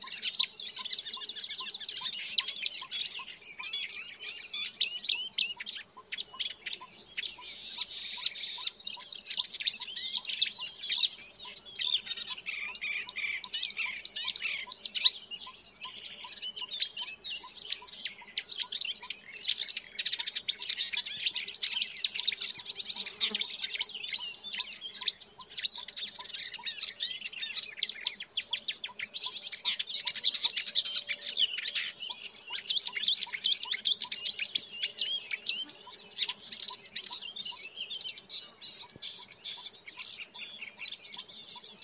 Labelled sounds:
Marsh Warbler (Acrocephalus palustris)